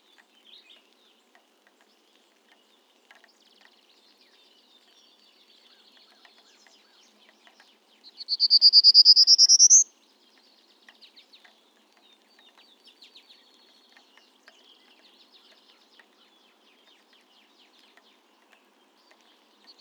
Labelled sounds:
Prairie Warbler (Setophaga discolor)
- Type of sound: song